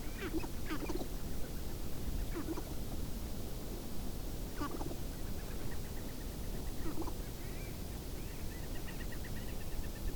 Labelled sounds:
Sharp-tailed Grouse (Tympanuchus phasianellus)